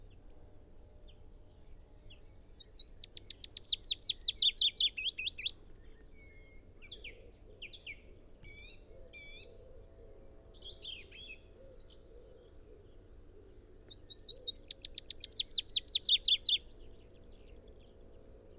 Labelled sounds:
Willow Warbler (Phylloscopus trochilus)
- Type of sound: song
- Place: Ryedale District (near West Lutton), North Yorkshire, England, United Kingdom
- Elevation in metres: 100
- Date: 2017-05-02 07:40